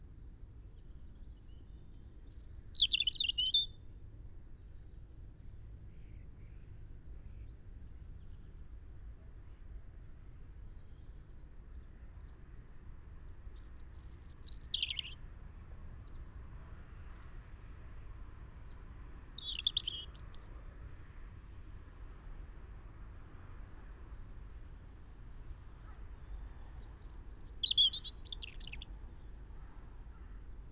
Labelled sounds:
European Robin (Erithacus rubecula)
- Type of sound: song
- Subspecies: melophilus
- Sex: male
- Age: adult
- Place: Ryedale District (near Helperthorpe), North Yorkshire, England, United Kingdom
- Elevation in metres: 80
- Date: 2020-01-15 08:15